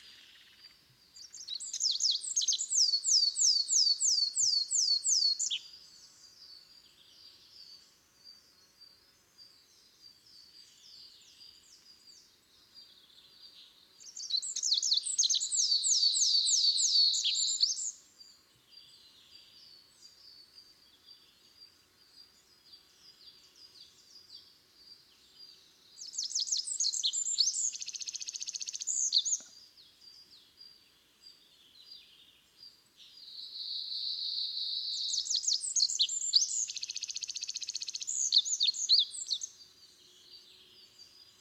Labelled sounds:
Olive-backed Pipit (Anthus hodgsoni)
- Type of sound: song